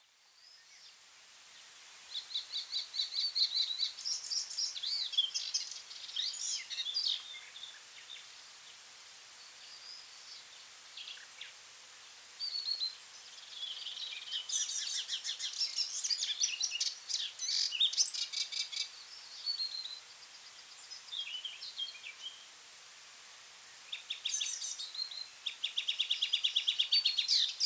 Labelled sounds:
Melodious Warbler (Hippolais polyglotta)
- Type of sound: song
- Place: Chauvilly, Gex, Ain, France
- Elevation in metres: 550
- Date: 2014-06-07 10:00